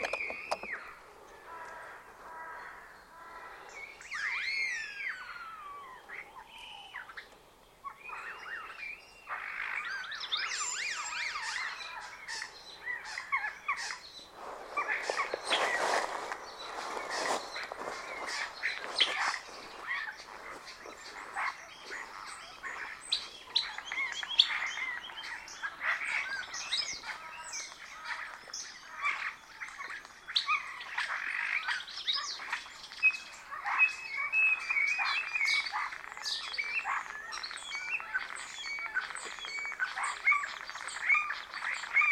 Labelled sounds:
Common Starling (Sturnus vulgaris)
- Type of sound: song
- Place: Mörkö, Södermanland, Sweden
- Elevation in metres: 0
- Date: 2016-03-28 09:00
- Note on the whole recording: Two starlings, one primarily in the left channel, the other primarily in the right channel. Mimicking a screaming girl (Homo sapiens) 00:00.0-00'01.0'', 11:53.6-11'54.7'', 32:16.3-32'17.7'', ambulance 00:10.3-00'12.2'', Red fox (Vulpes vulpes) 07:10.5-07'11.1'', 09:20.1-09'20.5'', 09:56.4-09'57.0'', Fieldfare (Turdus pilaris), Common Sandpiper (Actitis hypoleucus ) 10:28.4-10'29.1'', Common Tern (Sterna hirundo), House/tree sparrow (Passer sp.), Herring Gull (Larus argentatus) 07:21, Mallard (Anas platyrhynchos) 22:29, Greenfinch (Carduelis chloris) 20:09, Sea eagle? (Haliaeetus albicilla) 07:20.7-07'21.0'', Heron (Ardea cinerea), Linnet (Carduelis cannabina), Dunnock (Prunella modularis) 09:04, Jackdaw (Corvus monedula) 16:48, Tawny owl (Strix aluco) 30:18, 32:19 Mute swan? (Cygnus olor) 19:21.6-19'22.3'', Blackbird (Turdus merula), Crow (Corvus corone), Dunlin (Calidris alpina) 20:08.4-20'08.7'', Barn Swallow (Hirundo rustica), Golden plover (Pluvialis apricaria) 07:10, Jay (Garrulus glandarius) 14:20, Buzzard (Buteo buteo) 33:48, Grey Partridge (Perdix perdix ) 10:21.8-10'24.0'', Redshank (Tringa totanus) 06:30, Moorhen (Gallinula chloropus) 16:10.8-16'11.4'', Green sandpiper (Tringa ochropus) 00:36.0-00'37.4'', Coot (Fulica atra) 06:49, Black woodpecker (Dryocopus martius) 10:31, Great Spotted Woodpecker (Dendrocopus major), Goldfinch (Carduelis carduelis), Ringed plover? (Charadrius hiaticula) 12:28.4-12'30.3'', Oystercatcher (Haematopus ostralegus) 10:55, Curlew? (Numenius arquata) 10:19.8-10'20.9'', Lapwing (Vanellus vanellus) 33:45, Crane (Grus grus) 03:49.8-03'52.8'', Water rail (Rallus aquaticus) 16:12.3-16'14.5'', 33:54.0-33'56.3'', Wigeon? (Anas penelope) 32:24.2-32'25.9'', Reed Bunting (Emberiza schoeniclus) 34:00.0-34'01.4'', Teal (Anas crecca) 14:18, Raven (Corvus corax) 17:46, Yellow wagtail (Motacilla flava) 34:37. Unknown1 13:23 Recorded in the same location (±10m) as XC308959 and XC308955. An unrelated recording possibly also demonstrating mimicry of the fear shriek of a human child is XC213464. SNR ≤49dB